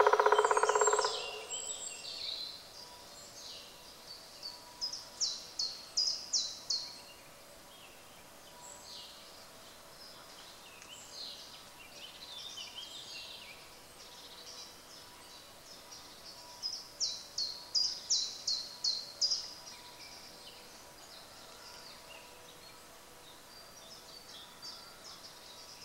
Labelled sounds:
Black Woodpecker (Dryocopus martius)